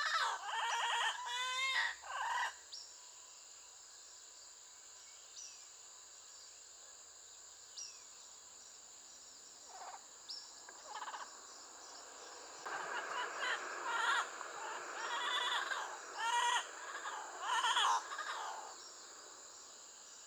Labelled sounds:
Yellow-headed Amazon (Amazona oratrix)
- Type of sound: call